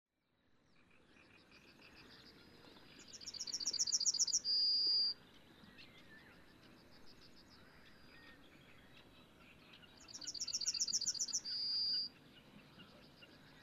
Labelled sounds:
Yellowhammer (Emberiza citrinella)
- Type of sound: song
- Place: Niewodnica Nargilewska, Podlaskie Voivodeship, Poland
- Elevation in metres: 140
- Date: 2017-05-16 19:30